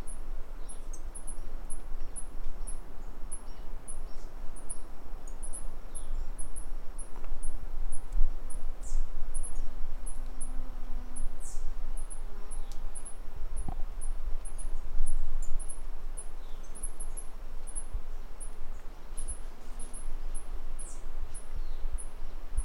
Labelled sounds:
Common Bush Tanager (Chlorospingus flavopectus)
- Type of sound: call